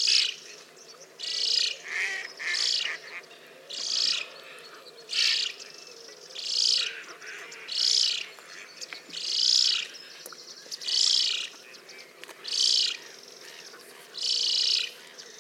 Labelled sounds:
Eurasian Spoonbill (Platalea leucorodia)
- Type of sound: call